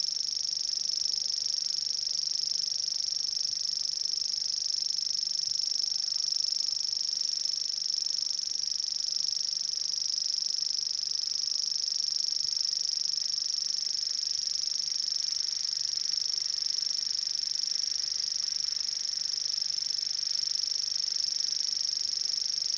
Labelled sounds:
Common Grasshopper Warbler (Locustella naevia)
- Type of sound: song